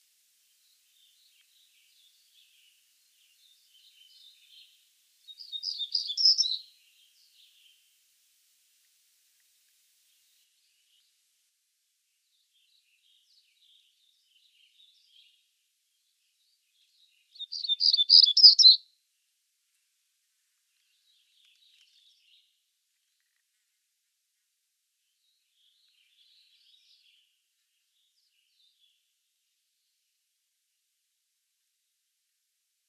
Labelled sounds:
Black-throated Grey Warbler (Setophaga nigrescens)
- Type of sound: song